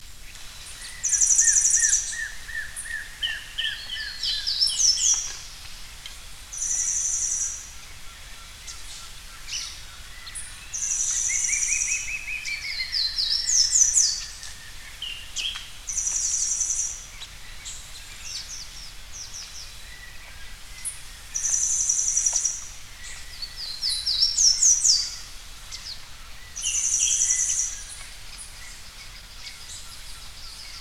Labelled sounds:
Temminck's Seedeater (Sporophila falcirostris)
- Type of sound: song
- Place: Intervales National Park, Sao Paulo, Brazil
- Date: 2004-08-05 10:15
- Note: ID certainty 100%. (Archiv. tape 331 side A track 13 seq. A)